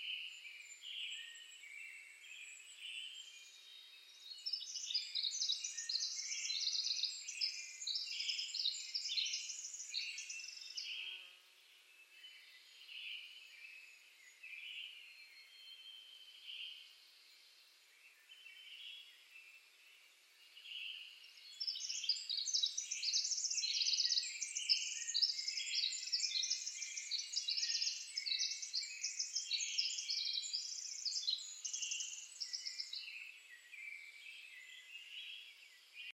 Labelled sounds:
Pacific Wren (Troglodytes pacificus)
- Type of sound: song